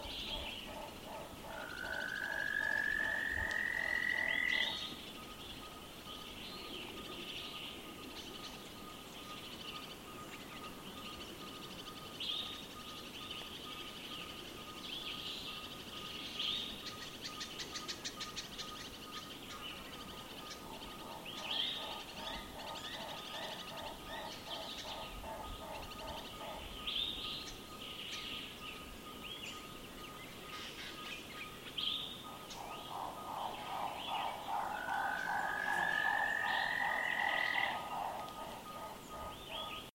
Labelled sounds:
Scaly-throated Honeyguide (Indicator variegatus)
- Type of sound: call
- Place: Kirkwood, Western District, Eastern Cape, South Africa
- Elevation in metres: 220
- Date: 2016-05-14 01:30